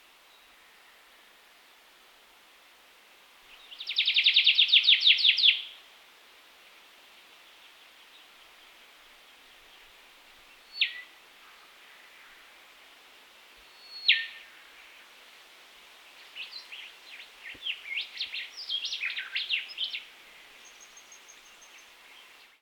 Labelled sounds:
Rufous Whistler (Pachycephala rufiventris)
- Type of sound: song